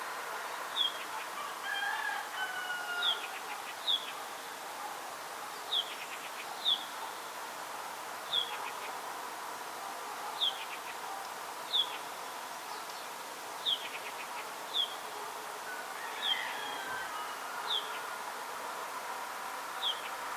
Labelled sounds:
Blue Rock Thrush (Monticola solitarius)
- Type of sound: alarm call, call
- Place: Sauve, Gard, Occitanie, France
- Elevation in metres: 120
- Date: 2021-10-10 07:08
- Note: Recorded in the center of the village at the end of the night (sunrise at 07h55)